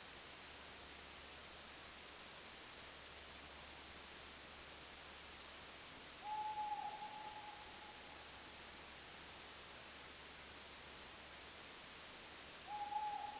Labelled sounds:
Tawny Owl (Strix aluco)
- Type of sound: song